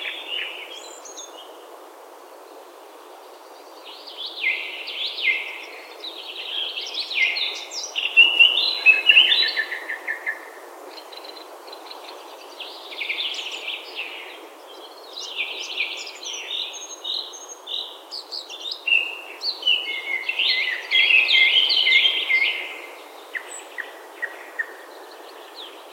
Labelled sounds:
Song Thrush (Turdus philomelos)
- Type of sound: song